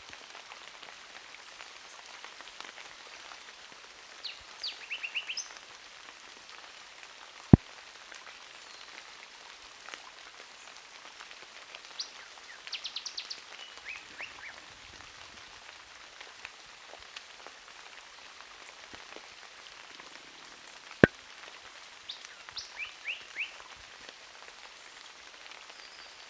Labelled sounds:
Sinaloa Wren (Thryophilus sinaloa)
- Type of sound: song